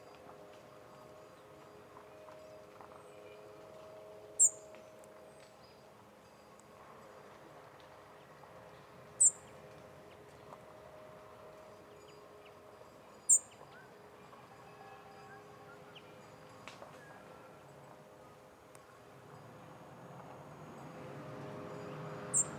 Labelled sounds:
European Robin (Erithacus rubecula)
- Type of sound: call
- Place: Arrondissement de Bayonne (near Sare), Pyrénées-Atlantiques, Nouvelle-Aquitaine, France
- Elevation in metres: 460
- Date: 2021-10-22 10:00
- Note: Tsiec call, ME66 + Mixpre 3,+6dB